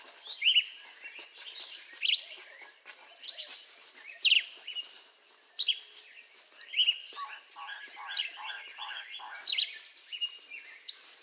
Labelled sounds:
Yellow-green Vireo (Vireo flavoviridis)
- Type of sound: song